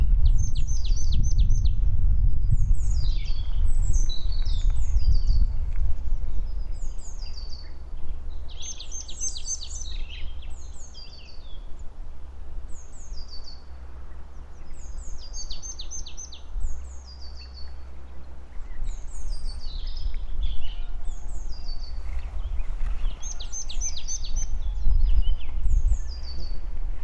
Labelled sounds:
Marsh Tit (Poecile palustris)
- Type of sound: song
- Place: Region Hannover (near Uetze), Niedersachsen, Germany
- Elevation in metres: 50
- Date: 2021-04-13 14:05